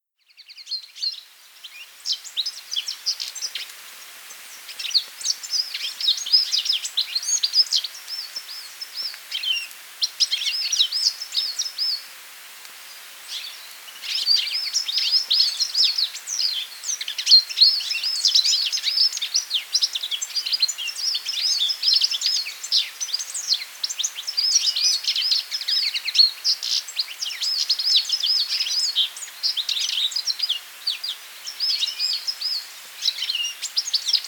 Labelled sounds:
European Goldfinch (Carduelis carduelis)
- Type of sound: call, large flock calls
- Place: Monte Baldo, Verona, Veneto, Italy
- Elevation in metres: 2100
- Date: 2011-02-12 15:00